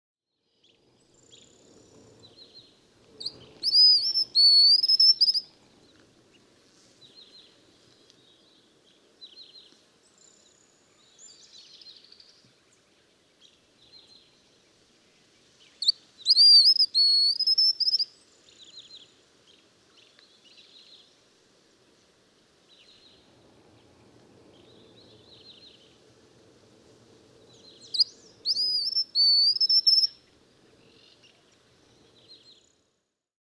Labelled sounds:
White-naped Xenopsaris (Xenopsaris albinucha)
- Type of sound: song
- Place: San Jose de las Salinas, Córdoba, Argentina
- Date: 2013-10-25 09:00